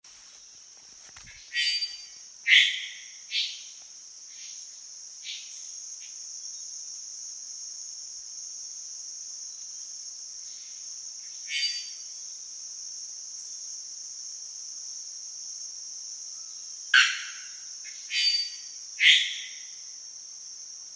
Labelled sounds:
Three-wattled Bellbird (Procnias tricarunculatus)
- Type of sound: song
- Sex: male
- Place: Reserva Curi-Cancha, Monteverde, Costa Rica
- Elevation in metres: 1500
- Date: 2016-07-29 10:30
- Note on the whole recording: Longer cut of bird from XC331252, same details. Amplified and high pass filter with Audacity